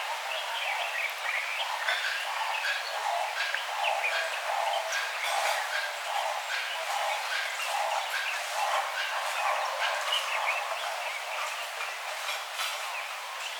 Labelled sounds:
Hartlaub's Turaco (Tauraco hartlaubi)
- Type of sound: call
- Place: Arusha, Arusha, Arusha Region, Tanzania
- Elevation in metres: 1500
- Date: 2018-06-15 09:30